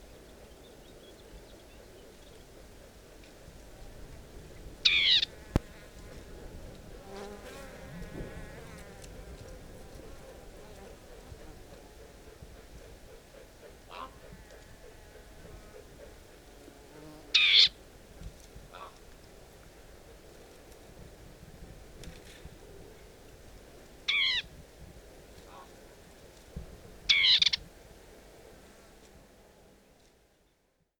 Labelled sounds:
Dartford Warbler (Curruca undata)